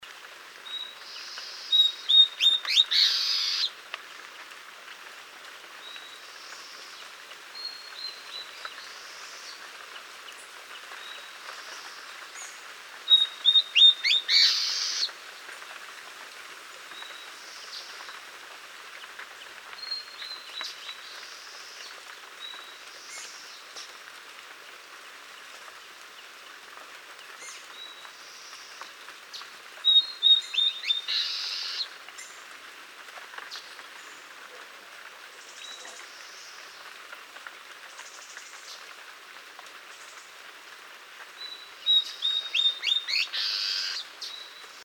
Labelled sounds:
Ochre-rumped Antbird (Drymophila ochropyga)
- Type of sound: female song
- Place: Parque do Zizo, Sao Paulo state, Brazil
- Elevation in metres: 700
- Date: 2006-05-06 07:28
- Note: Low scrub beside humid forest - further song by bird recorded in XC80161